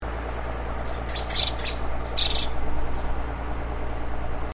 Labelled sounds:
Nuttall's Woodpecker (Dryobates nuttallii)
- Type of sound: song
- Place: Putah Creek Riparian Area, Davis, Yolo Cty, California, United States
- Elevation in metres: 22
- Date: 2012-06-23 12:45
- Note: obnoxious water pump nearby. just a snippet of alarm call from a male bird, near a footpath and an overpass